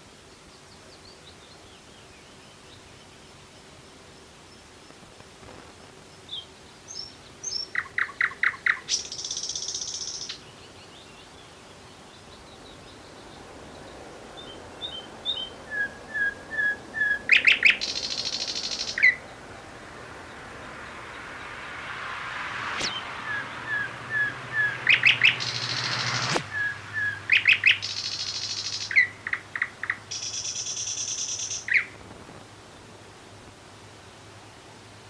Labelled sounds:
Thrush Nightingale (Luscinia luscinia)
- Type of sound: song